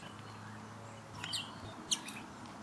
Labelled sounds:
Stripe-breasted Starthroat (Heliomaster squamosus)
- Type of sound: call
- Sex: female
- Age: adult
- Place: Parque Estadual Altamiro de Moura Pacheco, Goianápolis, Goiás, Brazil
- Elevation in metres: 800
- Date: 2022-08-13 7:55